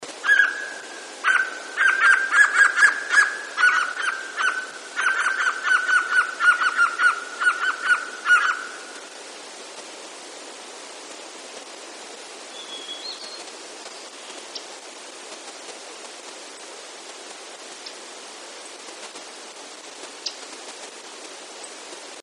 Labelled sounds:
Canada Jay (Perisoreus canadensis)
- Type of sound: call
- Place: Birch Creek, Alaska, United States
- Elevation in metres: 420
- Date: 2013-07-07 18:36